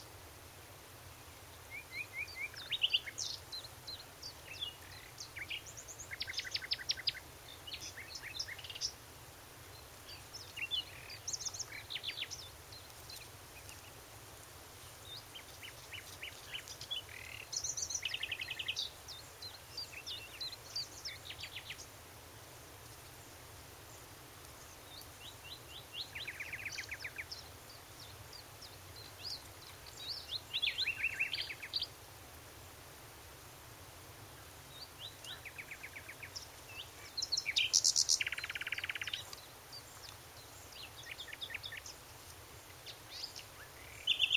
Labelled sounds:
Common Nightingale (Luscinia megarhynchos)
- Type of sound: song